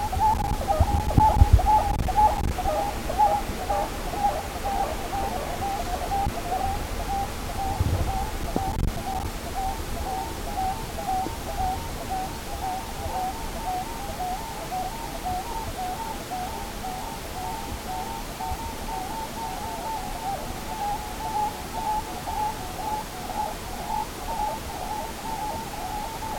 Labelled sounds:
Grey-breasted Seedsnipe (Thinocorus orbignyianus)
- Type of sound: song